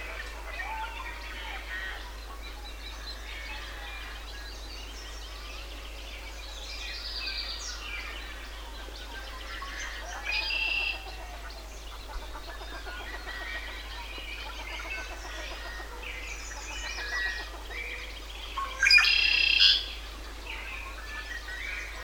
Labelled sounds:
Red-winged Blackbird (Agelaius phoeniceus)
- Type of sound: song